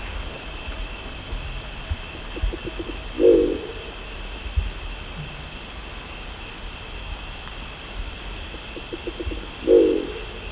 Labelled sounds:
Crested Owl (Lophostrix cristata)
- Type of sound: call